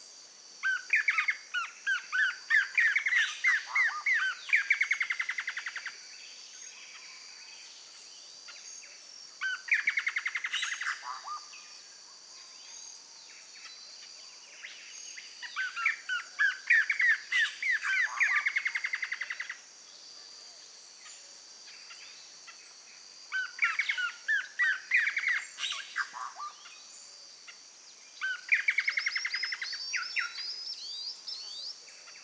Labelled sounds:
Blackish Antbird (Cercomacroides nigrescens)
- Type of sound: song
- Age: adult
- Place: Fredberg proper approach trail, Sipaliwini, Suriname
- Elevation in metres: 130
- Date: 2023-04-09 07:20